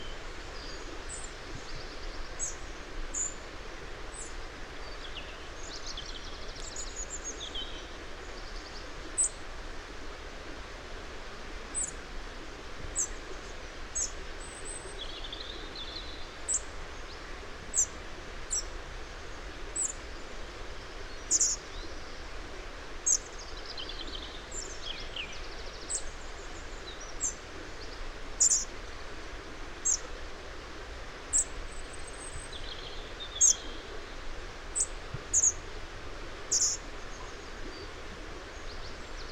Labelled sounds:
Spotted Flycatcher (Muscicapa striata)
- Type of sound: song
- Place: Coronation Plantation, Ireland
- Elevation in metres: 320
- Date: 2021-05-26 9:00